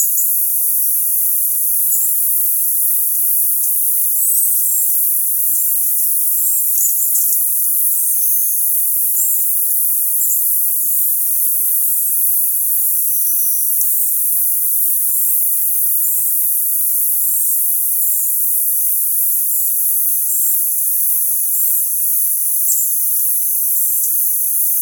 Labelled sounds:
Red-faced Crimsonwing (Cryptospiza reichenovii)